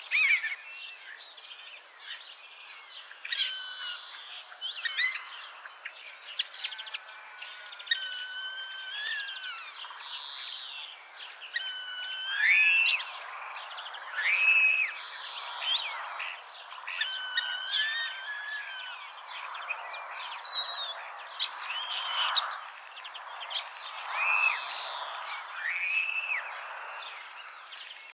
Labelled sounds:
Common Starling (Sturnus vulgaris)